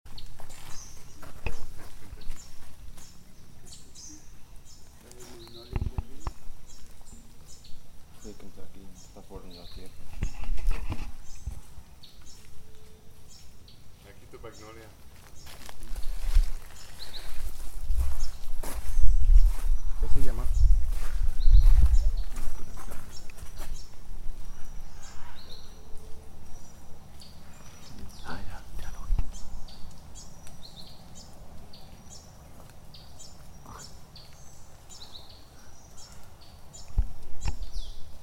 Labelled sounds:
Kentucky Warbler (Geothlypis formosa)
- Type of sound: call
- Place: Copan Ruinas, Copan, Honduras
- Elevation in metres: 700
- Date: 2014-10-12 09:00